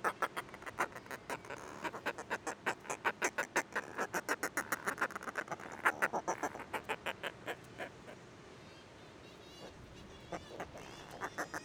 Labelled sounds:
Northern Fulmar (Fulmarus glacialis)
- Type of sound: call